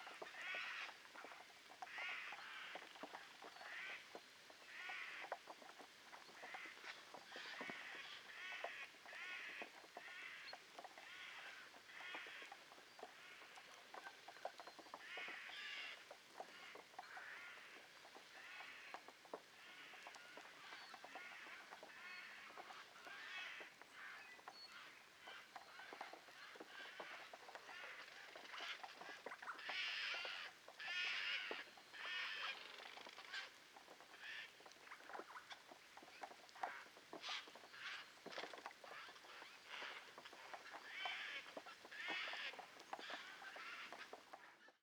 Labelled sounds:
Eurasian Jay (Garrulus glandarius)
- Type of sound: call